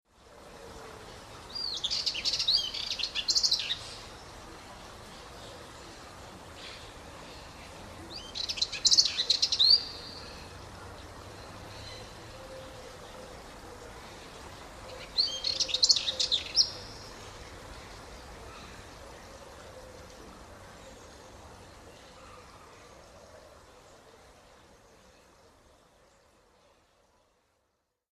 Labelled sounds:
Sardinian Warbler (Curruca melanocephala)
- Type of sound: song
- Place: Jardí Botànic de la Universitat de València, Comunidad Valenciana, Spain
- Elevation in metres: 20
- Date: 2019-06-23 18:37